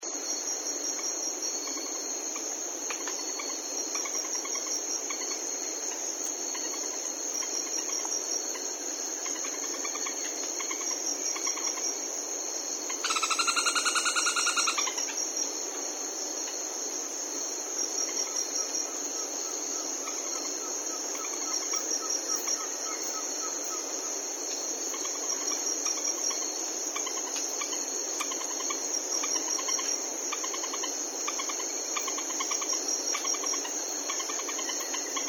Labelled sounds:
Sepia-capped Flycatcher (Leptopogon amaurocephalus)
- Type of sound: call, song
- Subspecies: peruvianus
- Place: Pousada Rio Azul, PA, Brazil
- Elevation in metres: 220
- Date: 2009-05-31 05:50